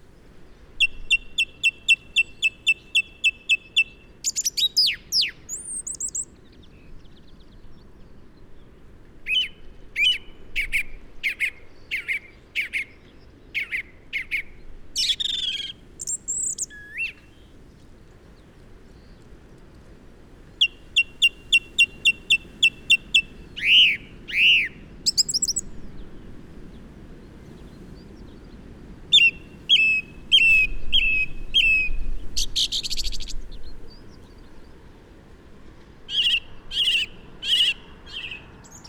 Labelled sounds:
Song Thrush (Turdus philomelos)
- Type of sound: song